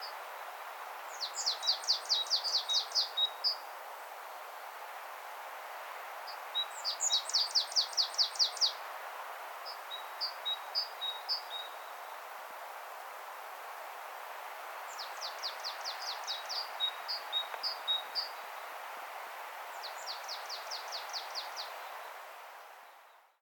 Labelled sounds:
Marsh Tit (Poecile palustris)
- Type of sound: song